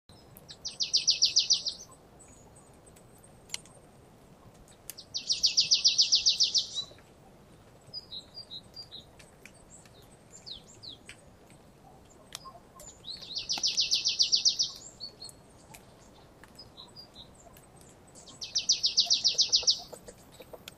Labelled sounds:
Marsh Tit (Poecile palustris)
- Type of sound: song
- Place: Oder-Spree (near Storkow), Brandenburg, Germany
- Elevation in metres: 40
- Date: 2015-01-27 08:30